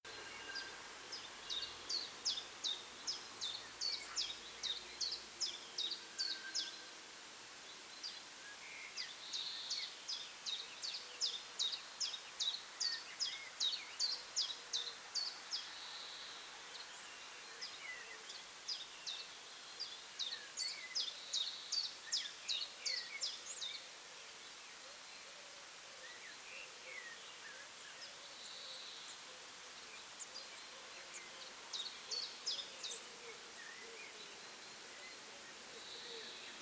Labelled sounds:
Common Chiffchaff (Phylloscopus collybita)
- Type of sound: song
- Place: Bielefeld, Sieben Hügel (near Bielefeld), Detmold, Nordrhein-Westfalen, Germany
- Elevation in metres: 140
- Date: 2021-07-12 05:30